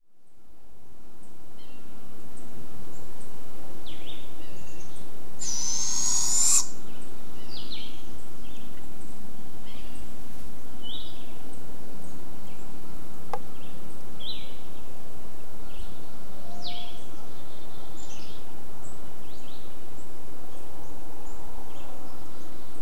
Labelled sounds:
Barred Owl (Strix varia)
- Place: Lot 37 (near Mount Stewart), Queens County, Prince Edward Island, Canada
- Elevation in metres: 10
- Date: 2020-08-29 07:51